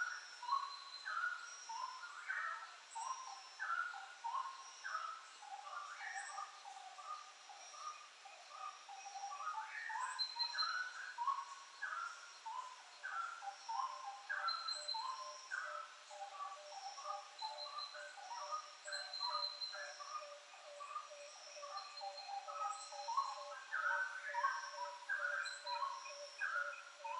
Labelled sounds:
Grey-cowled Wood Rail (Aramides cajaneus)
- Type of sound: song